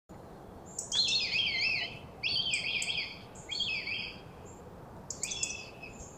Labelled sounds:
Red Kite (Milvus milvus)
- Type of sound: call
- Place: Dahme-Spreewald (near Heidesee), Brandenburg, Germany
- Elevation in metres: 40
- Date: 2018-07-17 07:40